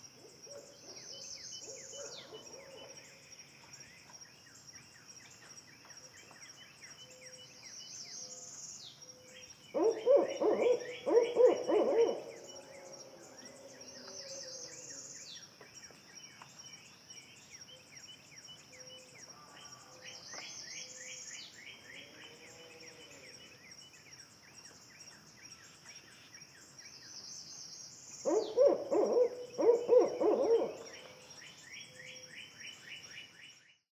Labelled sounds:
Barred Owl (Strix varia)
- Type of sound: song